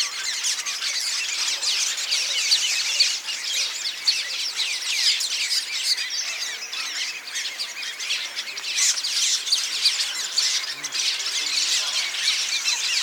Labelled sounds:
Vieillot's Black Weaver (Ploceus nigerrimus)